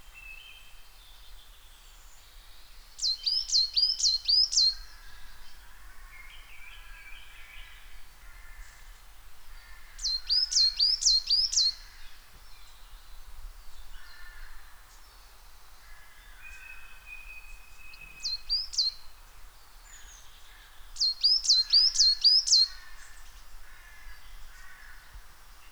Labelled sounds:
Coal Tit (Periparus ater)
- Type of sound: song